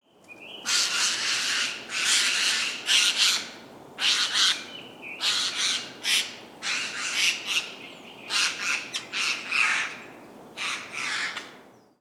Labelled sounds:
Eurasian Jay (Garrulus glandarius)
- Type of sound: call
- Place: Saint-Aventin, Haute-Garonne, Occitanie, France
- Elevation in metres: 1400
- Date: 2021-03-28 09:05
- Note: d100 + em272